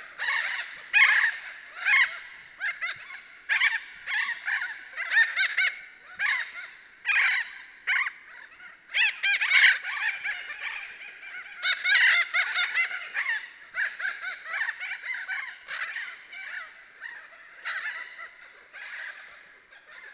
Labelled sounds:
Thick-billed Parrot (Rhynchopsitta pachyrhyncha)
- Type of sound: call